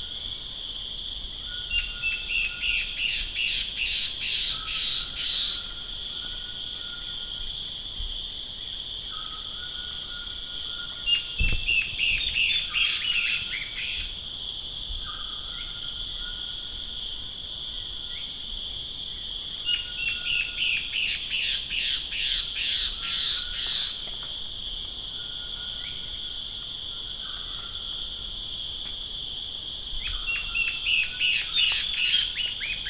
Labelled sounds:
Peruvian Warbling Antbird (Hypocnemis peruviana)
- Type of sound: song